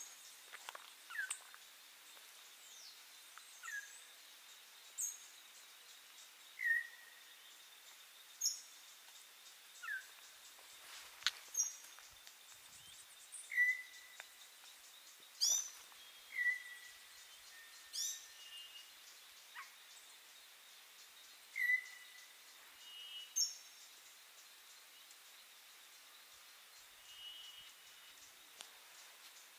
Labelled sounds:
La Selle Thrush (Turdus swalesi)
- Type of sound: song